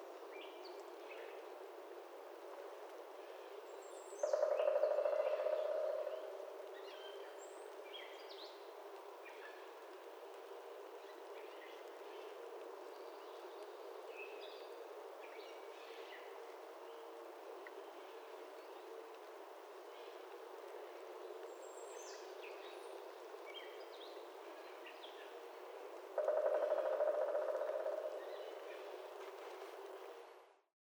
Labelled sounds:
Pileated Woodpecker (Dryocopus pileatus)
- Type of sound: drumming